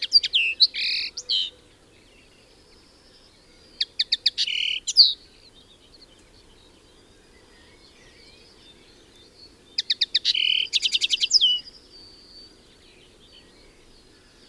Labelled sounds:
Common Linnet (Linaria cannabina)
- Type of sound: song